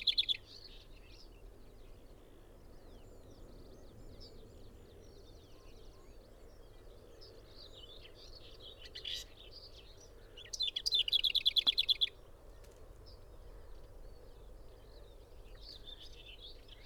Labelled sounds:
Lesser Whitethroat (Curruca curruca)
- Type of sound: song